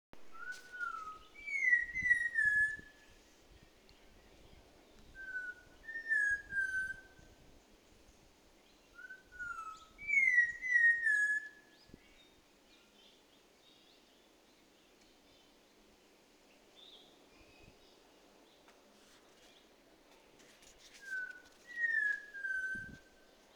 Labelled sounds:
Malabar Whistling Thrush (Myophonus horsfieldii)
- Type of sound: song
- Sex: male
- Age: adult
- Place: Valparai, Tamil Nadu, India
- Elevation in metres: 1000
- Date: 2021-04-10 14:00